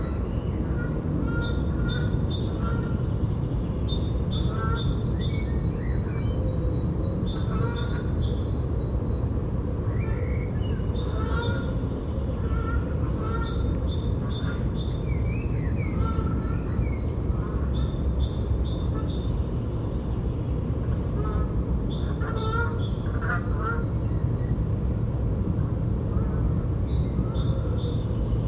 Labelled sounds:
Canada Goose (Branta canadensis)
- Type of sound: flight call
- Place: Amersfoort, Graaf Janlaan, Utrecht, Netherlands
- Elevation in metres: 10
- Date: 2019-04-19 06:40